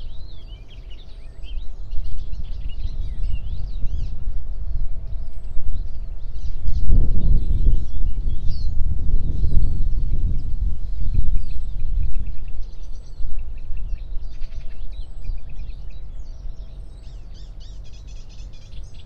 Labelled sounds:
Icterine Warbler (Hippolais icterina)
- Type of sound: song